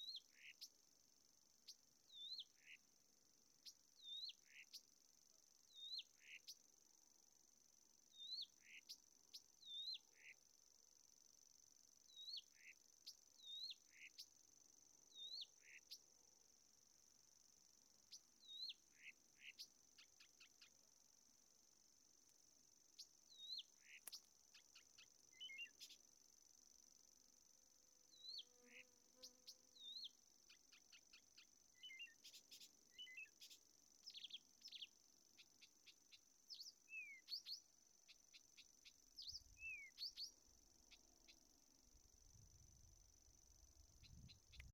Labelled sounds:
Blyth's Reed Warbler (Acrocephalus dumetorum)
- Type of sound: song